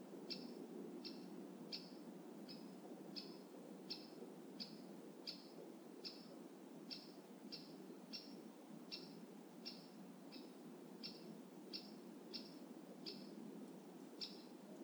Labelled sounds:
Great Spotted Woodpecker (Dendrocopos major)
- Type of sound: alarm call